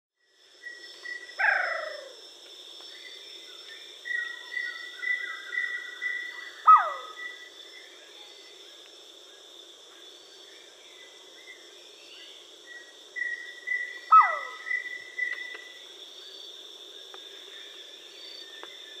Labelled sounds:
Malayan Banded Pitta (Hydrornis irena)
- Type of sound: call, song
- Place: Yong trail. Taman Negara, Pahang, Malaysia
- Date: 2014-06-02 10:30